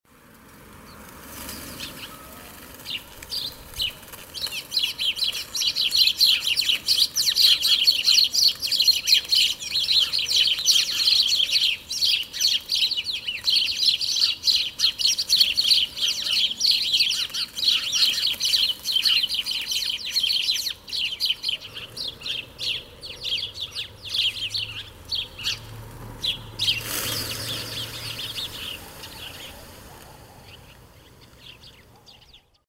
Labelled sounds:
Eurasian Tree Sparrow (Passer montanus)
- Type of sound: call, song
- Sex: female, male
- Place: Subotica, Severnobački okrug, Vojvodina, Serbia
- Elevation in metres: 110
- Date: 2018-02-16 10:33
- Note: Collective singing. Some house sparrows among the singing group